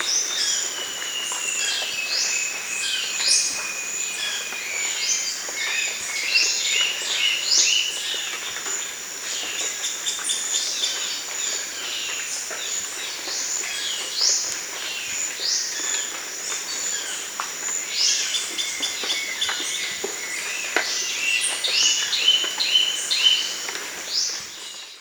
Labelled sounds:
Zimmer's Flatbill (Tolmomyias assimilis)